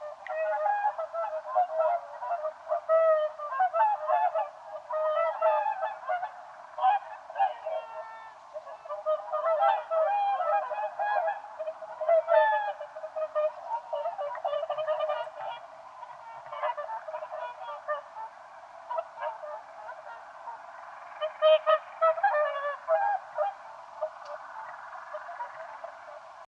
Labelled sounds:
Whooper Swan (Cygnus cygnus)
- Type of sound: call